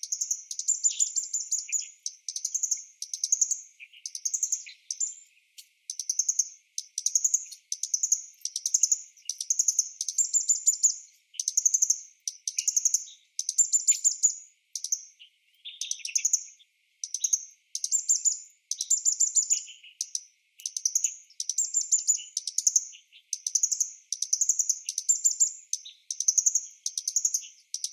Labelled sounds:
Fire-breasted Flowerpecker (Dicaeum ignipectus)
- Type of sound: song